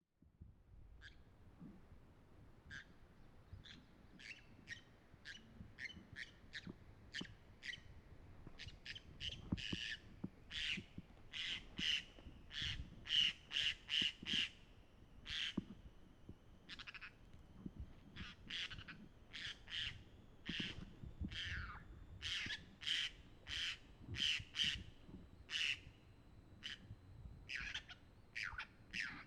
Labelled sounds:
White-throated Magpie-Jay (Calocitta formosa)
- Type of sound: call
- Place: Cocula Municipality, Guerrero, Mexico
- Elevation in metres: 550
- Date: 2016-05-28 12:00
- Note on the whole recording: Recorder Zoom h4n y Shotghun Audio-Technica AT-835a